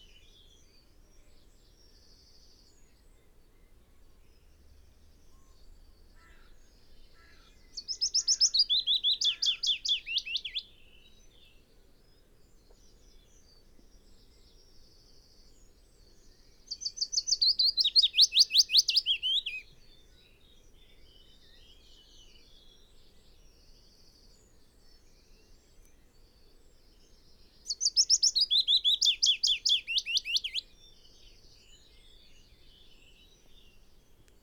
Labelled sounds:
Willow Warbler (Phylloscopus trochilus)
- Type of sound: song